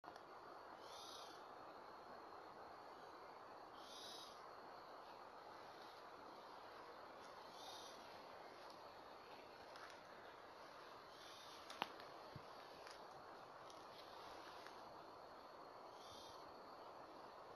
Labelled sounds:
Orange-billed Nightingale-Thrush (Catharus aurantiirostris)
- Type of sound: call
- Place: Salento, Quindío, Colombia
- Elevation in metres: 1800
- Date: 2018-09-29 08:30